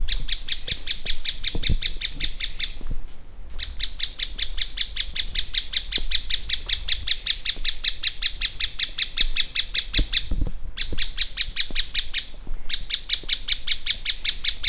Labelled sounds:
Mouse-colored Tapaculo (Scytalopus speluncae)
- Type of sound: song
- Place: Brasópolis, Brasópolis, Minas Gerais, Brazil
- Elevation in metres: 1600
- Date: 2015-07-20 17:10